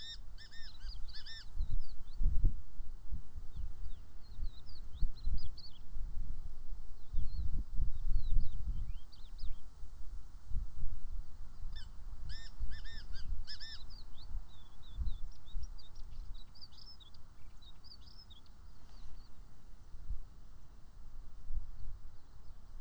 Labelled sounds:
Black Francolin (Francolinus francolinus)
- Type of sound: song